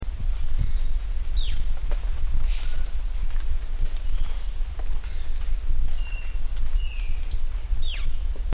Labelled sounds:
Slaty Antwren (Myrmotherula schisticolor)
- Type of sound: call
- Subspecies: schisticolor
- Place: Mindo, Pichincha, Ecuador
- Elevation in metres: 1350
- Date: 2005-01-15 7:20